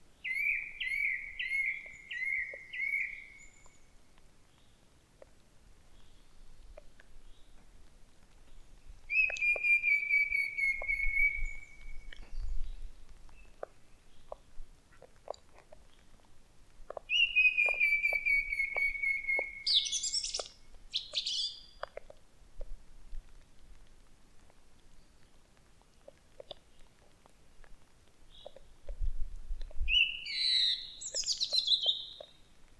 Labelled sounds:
Song Thrush (Turdus philomelos)
- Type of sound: song
- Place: Stolowe Mts. National Park, near Kudowa-Zdroj, Poland
- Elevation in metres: 700
- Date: 2017-04-05 21:00
- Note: with untipical fragment sound like Grey-faced Woodpecker